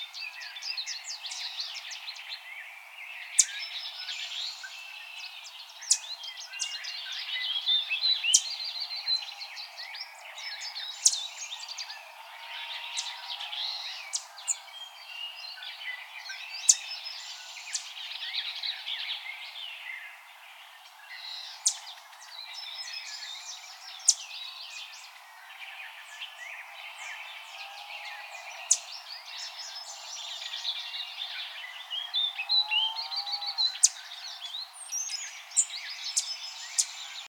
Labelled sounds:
American Yellow Warbler (Setophaga aestiva)
- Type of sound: call